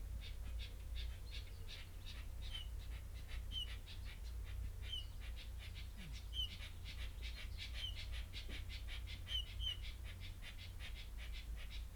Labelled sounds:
Red-legged Partridge (Alectoris rufa)
- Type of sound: call